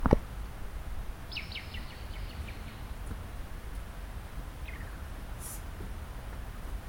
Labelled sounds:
Rwenzori Turaco (Gallirex johnstoni)
- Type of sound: call
- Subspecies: johnstoni
- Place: Rwenzori Mountains, Western Region, Uganda
- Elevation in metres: 3150
- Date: 2023-06-27 13:00